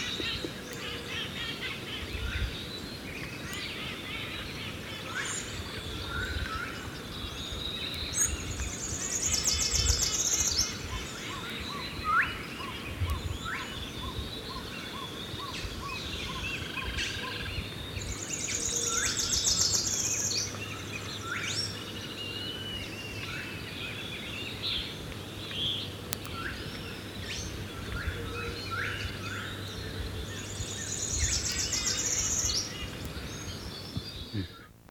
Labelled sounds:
Tropical Parula (Setophaga pitiayumi)
- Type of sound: song